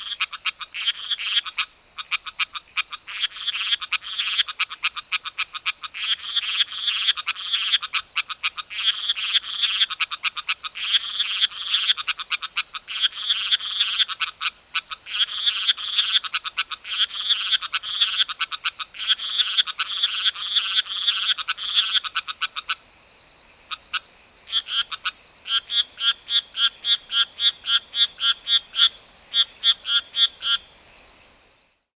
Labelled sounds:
Peter's Frog (Litoria inermis)
- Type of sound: advertisement call